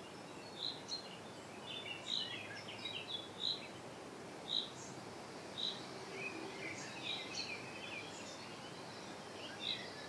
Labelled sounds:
Common Chaffinch (Fringilla coelebs)
- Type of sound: call